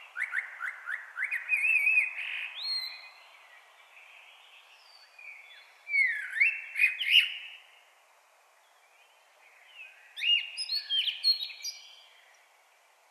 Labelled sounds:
Chinese Blackbird (Turdus mandarinus)